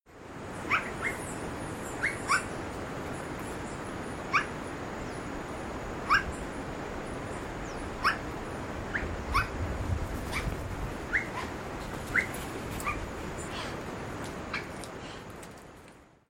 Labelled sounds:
Russet-backed Oropendola (Psarocolius angustifrons)
- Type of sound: call
- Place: Azulita area Merida, Venezuela
- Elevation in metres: 2500
- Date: 2006-11-19 00:00